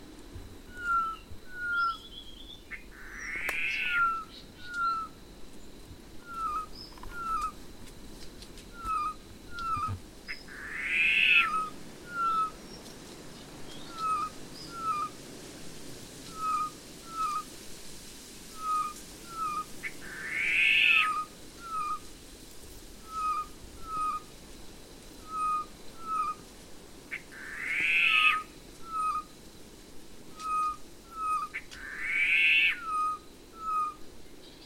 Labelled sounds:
Albertine Sooty Boubou (Laniarius holomelas)
- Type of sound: duet
- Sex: female, male
- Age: adult
- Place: Mgahinga National Park, Kisoro, Uganda
- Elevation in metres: 2400
- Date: 2005-11-20 16:00
- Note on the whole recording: No modification. A pair responded to playback, duetting. Along the trail to Mt. Sabinyo, no exact coordinates. Same pair as on XC703443